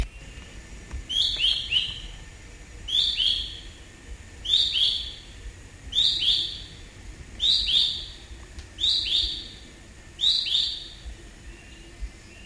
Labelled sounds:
Malaysian Hawk-Cuckoo (Hierococcyx fugax)
- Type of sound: song
- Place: Sumatra, Way Kambas, Indonesia
- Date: 2002-04-28
- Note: Previously published on AVoCet as AV5017. Certainty: 100%. ID determined by: not specifically indicated; recordist normally sees birds recorded and indicates if any question; matches knowns. GPS: GeoHack